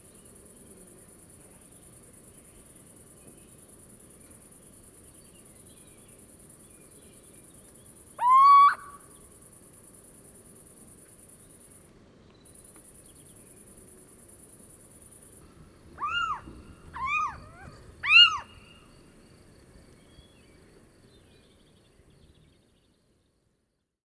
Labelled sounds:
Little Owl (Athene noctua)
- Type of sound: song